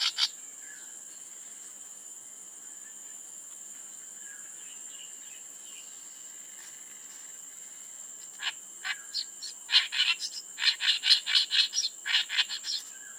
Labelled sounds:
Oriental Reed Warbler (Acrocephalus orientalis)
- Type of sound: subsong